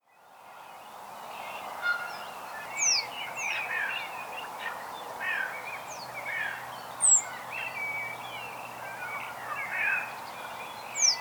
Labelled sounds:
Common Reed Bunting (Emberiza schoeniclus)
- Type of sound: call
- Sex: male
- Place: Coombe Country park, Coventry, Warwickshire, England, United Kingdom
- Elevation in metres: 80
- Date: 2021-05-02 17:55